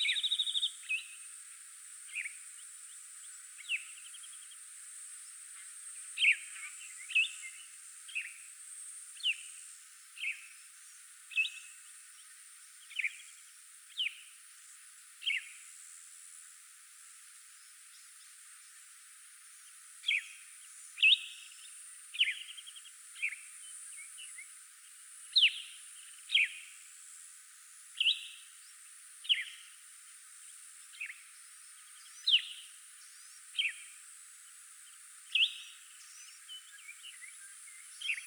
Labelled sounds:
Grey Vireo (Vireo vicinior)
- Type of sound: song